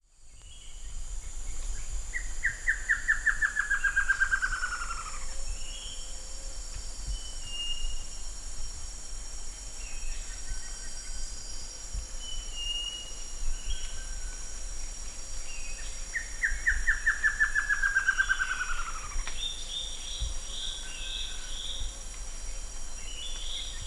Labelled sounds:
Scarlet-rumped Trogon (Harpactes duvaucelii)
- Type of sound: song
- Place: Sungai Wain Protection Forest, East Kalimantan, Borneo, Indonesia
- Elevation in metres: 50
- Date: 2016-11-08 12:00